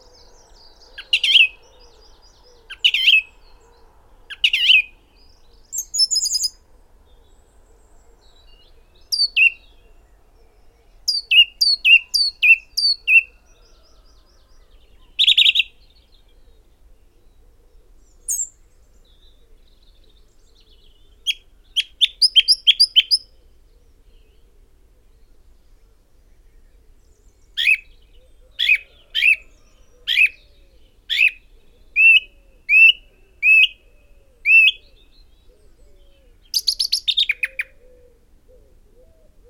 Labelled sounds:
Song Thrush (Turdus philomelos)
- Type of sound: song